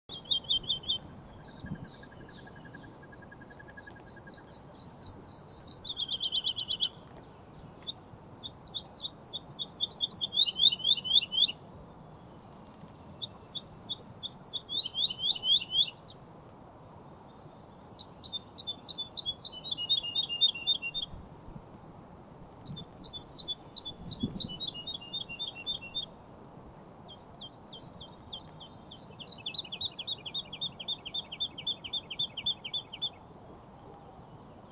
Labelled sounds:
Woodlark (Lullula arborea)
- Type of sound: song
- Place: Oder-Spree (near Spreenhagen), Brandenburg, Germany
- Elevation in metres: 40
- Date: 2016-03-27 08:20